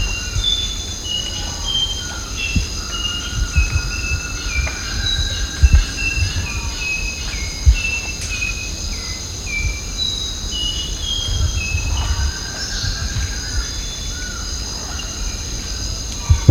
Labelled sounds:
Northern Nightingale-Wren (Microcerculus philomela)
- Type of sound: song